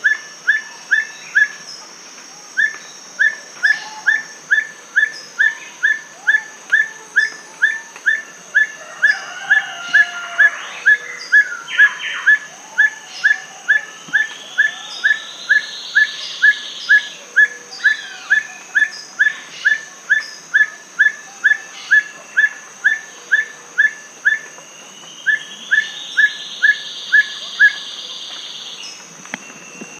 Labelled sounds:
Black Bushbird (Neoctantes niger)
- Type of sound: song